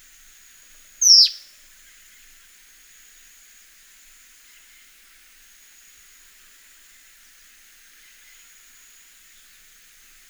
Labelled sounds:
Greenish Elaenia (Myiopagis viridicata)
- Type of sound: canto